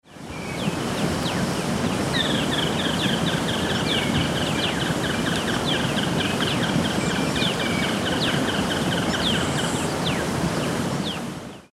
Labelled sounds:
Chusquea Tapaculo (Scytalopus parkeri)
- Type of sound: male complete song, nv
- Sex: male
- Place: Morona-Santiago: Páramos de Matanga, Ecuador
- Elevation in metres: 3120
- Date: 1996-02-10 06:17
- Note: Tape ref. CXXVIIIA 286